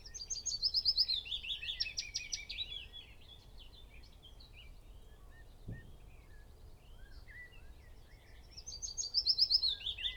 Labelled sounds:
Willow Warbler (Phylloscopus trochilus)
- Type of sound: song